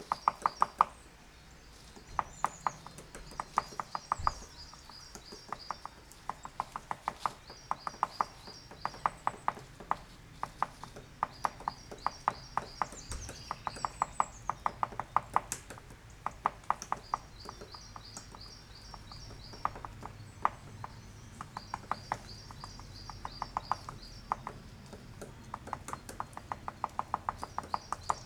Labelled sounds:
Great Spotted Woodpecker (Dendrocopos major)
- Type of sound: call